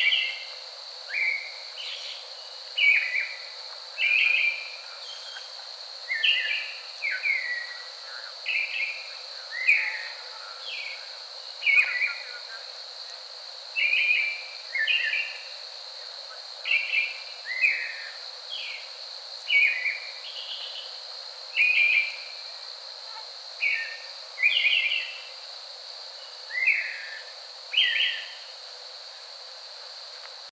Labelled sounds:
White-throated Thrush (Turdus assimilis)
- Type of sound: song